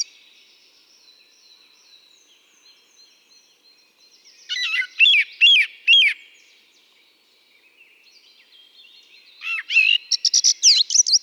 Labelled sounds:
Song Thrush (Turdus philomelos)
- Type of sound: song